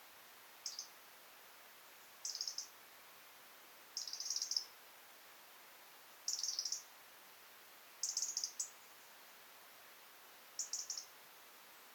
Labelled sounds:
European Robin (Erithacus rubecula)
- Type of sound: call